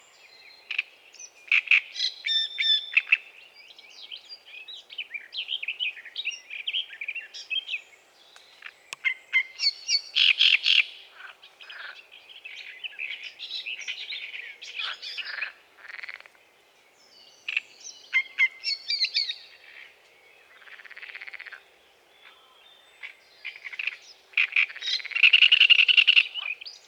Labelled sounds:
Great Reed Warbler (Acrocephalus arundinaceus)
- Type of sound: song
- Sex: male
- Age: adult
- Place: Hersfeld-Rotenburg (near Wildeck), Kassel, Hessen, Germany
- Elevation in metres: 220
- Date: 2022-06-01 21:30